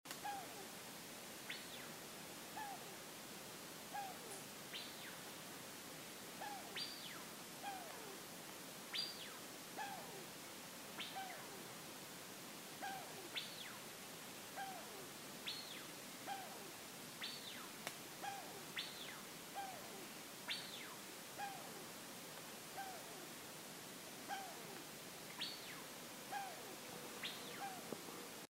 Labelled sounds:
Bare-faced Curassow (Crax fasciolata)
- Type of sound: call
- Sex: female, male
- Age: adult
- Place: Patrocínio, Minas Gerais State, Brazil
- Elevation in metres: 950
- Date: 2020-08-22 07:00